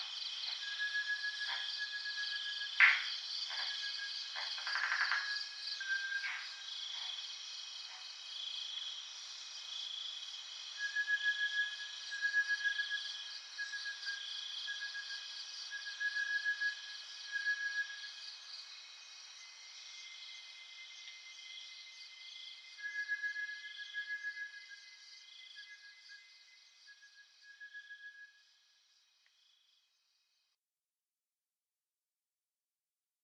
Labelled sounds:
Golden Babbler (Cyanoderma chrysaeum)
- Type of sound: song
- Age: adult
- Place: Bumbun Cegar Anjing, Taman Negara, Jerantut, Pahang, Malaysia
- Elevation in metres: 90
- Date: 2005-03-01 06:34
- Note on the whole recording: whistles begin just when morning begins. Frequences below 2000 Hz, even decreasing